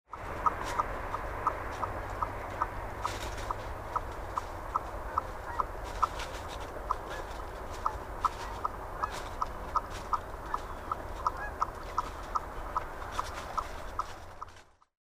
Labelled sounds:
Common Merganser (Mergus merganser)
- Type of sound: alarm call
- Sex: male
- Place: Upper Hanover (near Pennsburg), Montgomery, Pennsylvania, United States
- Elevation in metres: 90
- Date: 2014-03-27 07:22